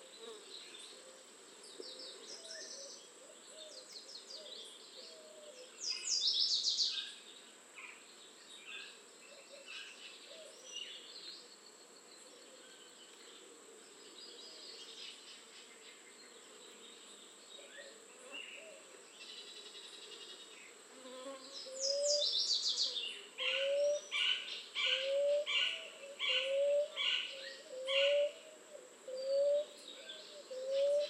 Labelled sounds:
Common Ground Dove (Columbina passerina)
- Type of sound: song